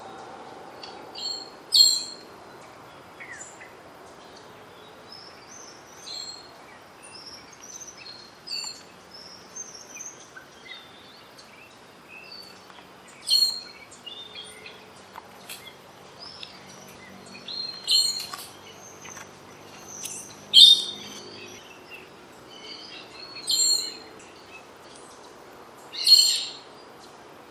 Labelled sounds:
Blacksmith Thrush (Turdus subalaris)
- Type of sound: song
- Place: Setor Samambaia, mata seca, perto da UFG-Agronomia, Goiânia-Goiás, Brazil
- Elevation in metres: 750
- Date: 2019-07-11 8:10